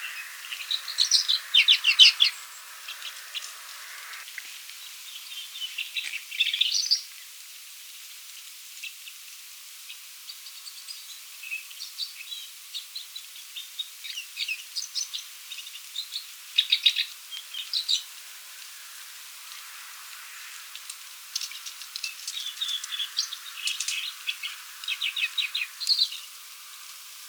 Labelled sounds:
Two-barred Crossbill (Loxia leucoptera)
- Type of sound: call
- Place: Guleng, Håkøya, Tromsø, Troms, Norway
- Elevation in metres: 10
- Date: 2019-10-14 15:00
- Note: Zoom F4 Telinga MK2 parabolic mic